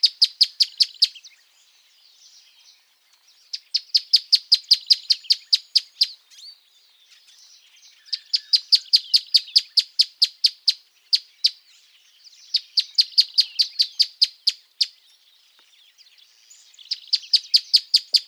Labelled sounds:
Bolivian Earthcreeper (Tarphonomus harterti)
- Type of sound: song